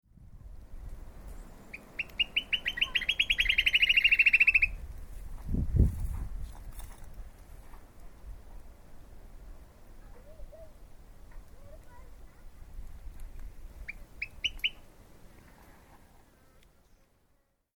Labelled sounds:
Banded Parisoma (Curruca boehmi)
- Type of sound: song
- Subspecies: somalica
- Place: Armo area, Somaliland, Somalia
- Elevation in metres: 1250
- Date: 2010-12-11 10:00